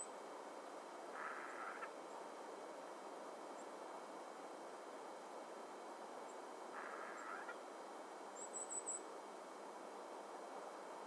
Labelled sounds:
Eurasian Jay (Garrulus glandarius)
- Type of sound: call